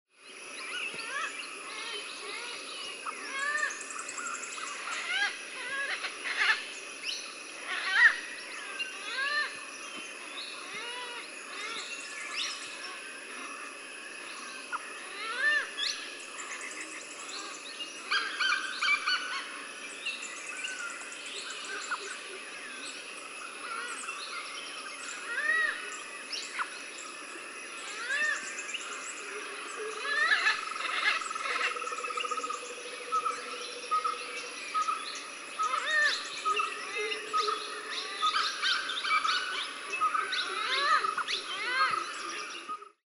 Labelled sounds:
Malabar Grey Hornbill (Ocyceros griseus)
- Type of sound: call
- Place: Idamalayer Dam Road, Idukki County, Kerala, India
- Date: 2017-04-10 7:30